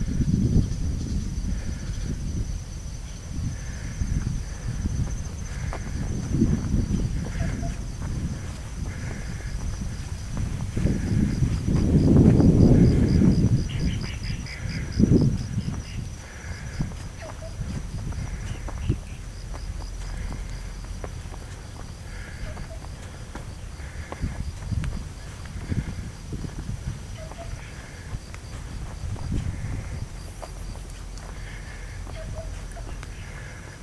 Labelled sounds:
Philippine Coucal (Centropus viridis)